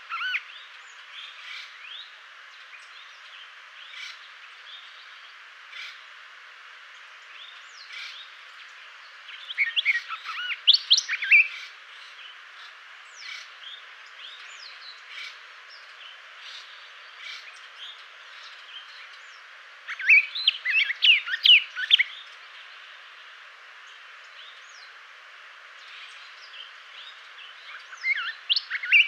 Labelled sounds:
Curve-billed Thrasher (Toxostoma curvirostre)
- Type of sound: song